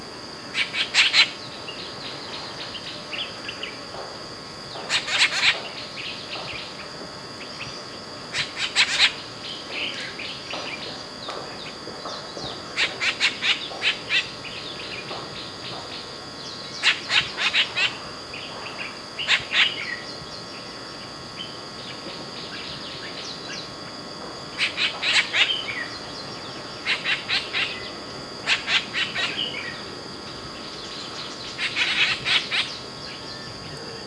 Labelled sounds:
Yellow-throated Leaflove (Atimastillas flavicollis)
- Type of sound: song
- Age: adult
- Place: West Kolwa (near Kisumu), Kisumu Central, Kisumu County, Kenya
- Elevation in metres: 1100
- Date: 2023-06-07 07:00